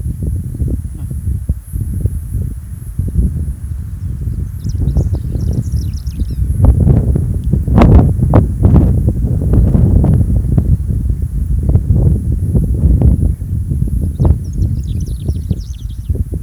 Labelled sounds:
Fawn-colored Lark (Calendulauda africanoides)
- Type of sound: song